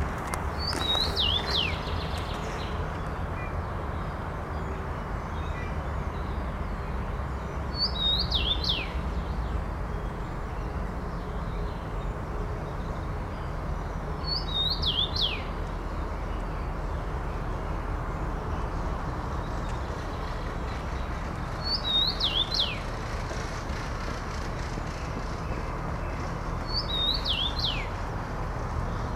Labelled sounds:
Common Rosefinch (Carpodacus erythrinus)
- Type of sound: song